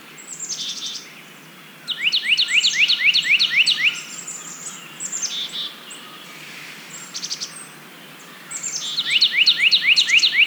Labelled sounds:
Carolina Wren (Thryothorus ludovicianus)
- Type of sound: song